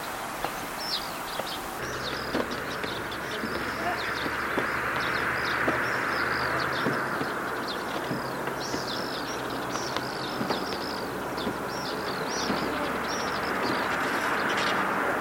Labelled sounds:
Salim Ali's Swift (Apus salimalii)
- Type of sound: call
- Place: Yushu, Qinghai, China
- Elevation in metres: 4000
- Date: 2014-07-08 10:00
- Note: Several birds foraging over a cliff next to the road